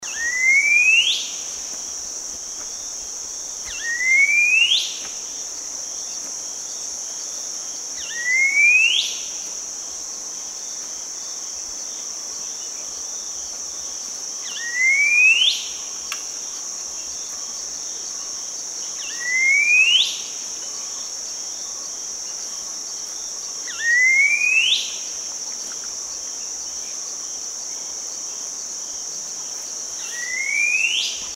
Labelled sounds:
Blue-winged Laughingthrush (Trochalopteron squamatum)
- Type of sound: song
- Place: Tingtibi, Zhemgang, Bhutan
- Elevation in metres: 550
- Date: 2012-11-13 15:30
- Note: Same group of birds that were in XC114785 still singing and calling but having moved farther down the slope but still no easier to see a couple of hours later when this was recorded